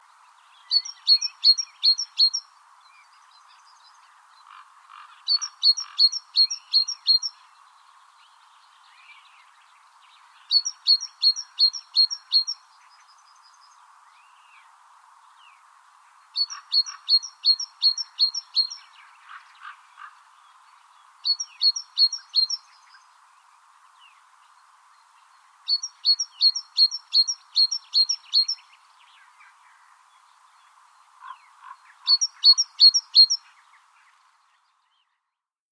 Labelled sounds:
Great Tit (Parus major)
- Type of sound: song
- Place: Bellechasse, FR, Switzerland
- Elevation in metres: 440
- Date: 2017-03-04 10:00